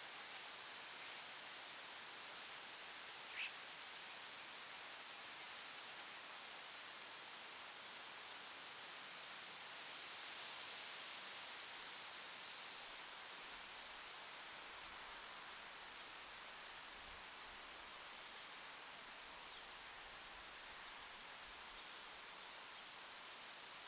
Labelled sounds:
Goldcrest (Regulus regulus)
- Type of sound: call